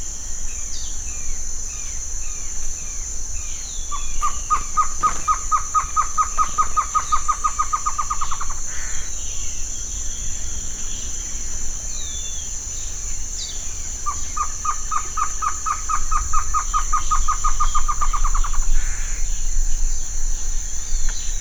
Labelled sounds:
Great Antshrike (Taraba major)
- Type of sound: song